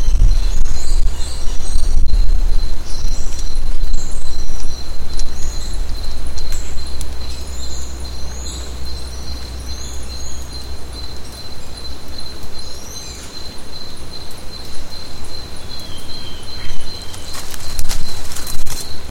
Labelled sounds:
Chestnut-crowned Becard (Pachyramphus castaneus)
- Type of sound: ? song
- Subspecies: amazonus
- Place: Brazil Paragominas, PA, Brazil, Bacia
- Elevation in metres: 423
- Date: 2010-11-03 07:45